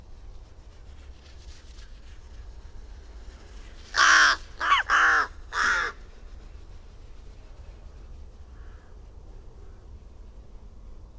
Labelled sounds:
Rook (Corvus frugilegus)
- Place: Ireland (near Buttevant), Cork, County Cork, Ireland
- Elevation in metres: 90
- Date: 2021-04-07 08:00